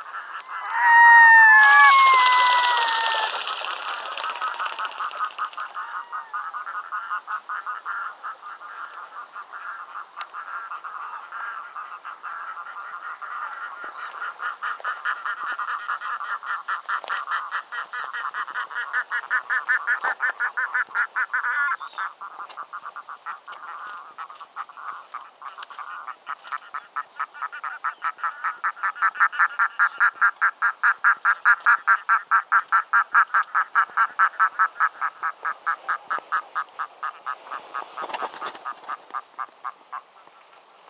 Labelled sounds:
Red-throated Loon (Gavia stellata)